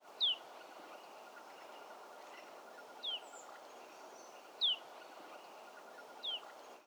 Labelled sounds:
Snow Bunting (Plectrophenax nivalis)
- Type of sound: flight call
- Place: Kont, Umeå Municipality, Västerbottens län, Sweden
- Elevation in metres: 10
- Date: 2019-10-17 08:00